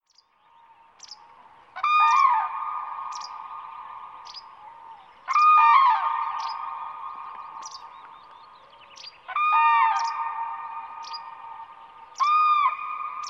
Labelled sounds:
Common Crane (Grus grus)
- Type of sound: call
- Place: Haapala, Kouvola, Kymenlaakso, Finland
- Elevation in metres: 50
- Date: 2020-06-13 06:55